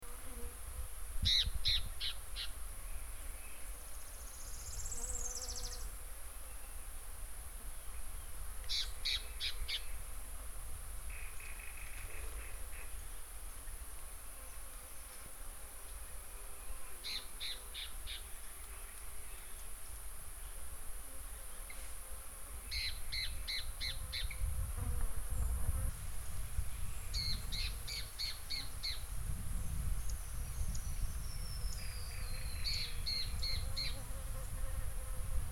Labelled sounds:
Bertoni's Antbird (Drymophila rubricollis)
- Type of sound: song
- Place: Forestal Belga (Cruce Caballero), San Pedro, Misiones, Argentina
- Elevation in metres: 420
- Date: 2019-10-15 10:00